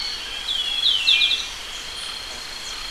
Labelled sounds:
Golden-faced Tyrannulet (Zimmerius chrysops)
- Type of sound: song
- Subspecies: chrysops
- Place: Finca Monteverde at Olinda II, Merida, Venezuela
- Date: 2000-07-26 06:00
- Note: ID certainty 100%. (Archiv. tape 112 side B track 3 seq. A)